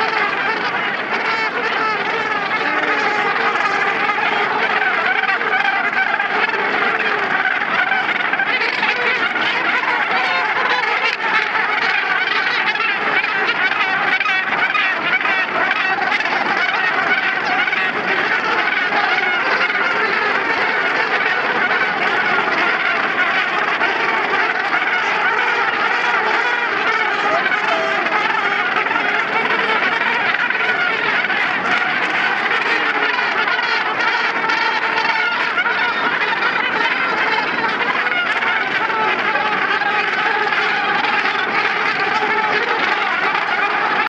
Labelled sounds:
Cape Gannet (Morus capensis)
- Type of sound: colony with thousands calling